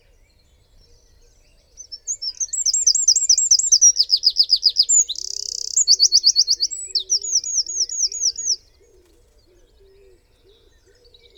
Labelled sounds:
Eurasian Wren (Troglodytes troglodytes)
- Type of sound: song
- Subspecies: troglodytes
- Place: Great Britain (near Helperthorpe), North Yorkshire, England, United Kingdom
- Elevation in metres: 80
- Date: 2019-03-23 05:46
- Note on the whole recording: Wren song ... not filtered ... lavalier mics clipped to hedgerow ... background noise ... taken from extended recording